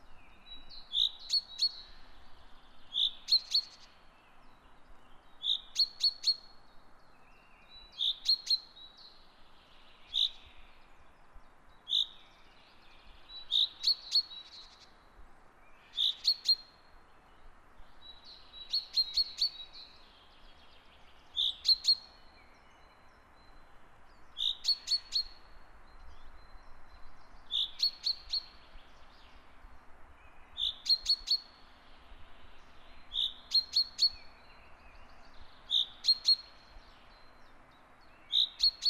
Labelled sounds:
Common Chaffinch (Fringilla coelebs)